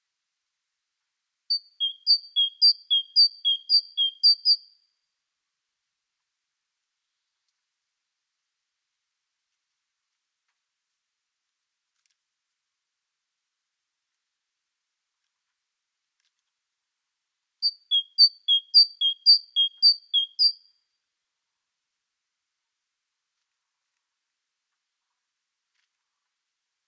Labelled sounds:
Great Tit (Parus major)
- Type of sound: song
- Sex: male
- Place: Berg, Troms, Norway
- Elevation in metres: 120
- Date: 2008-07-12 09:30